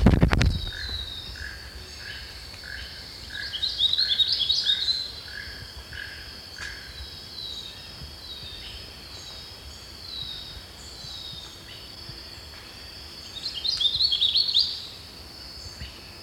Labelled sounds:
Brown-capped Vireo (Vireo leucophrys)